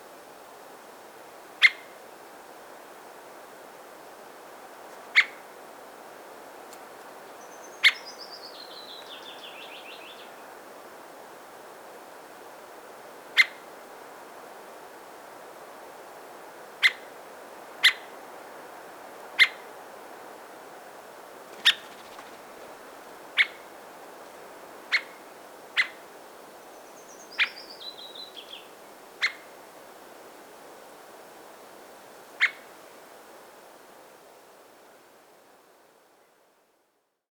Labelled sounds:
Eurasian Three-toed Woodpecker (Picoides tridactylus)